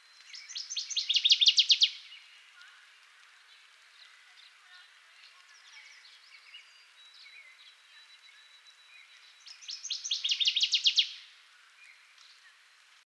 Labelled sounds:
Northern Waterthrush (Parkesia noveboracensis)
- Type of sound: song